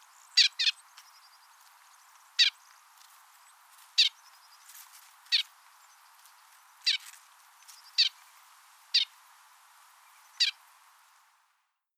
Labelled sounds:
Balearic Warbler (Curruca balearica)
- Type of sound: call
- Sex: male
- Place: Cala Boquer, Pollença, Illes Balears, Illes Balears, Spain
- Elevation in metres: 60
- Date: 2017-03-07 17:05
- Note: Low Mediterranean scrubland vegetation with scattered Dwarf Palms in coastal valley